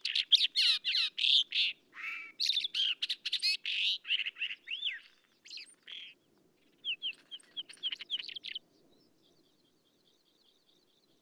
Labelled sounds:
Isabelline Wheatear (Oenanthe isabellina)